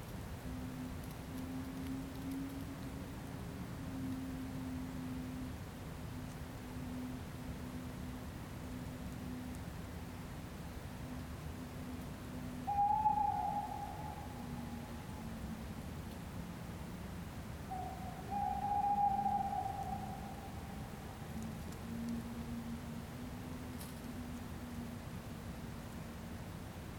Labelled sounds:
Tawny Owl (Strix aluco)
- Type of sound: song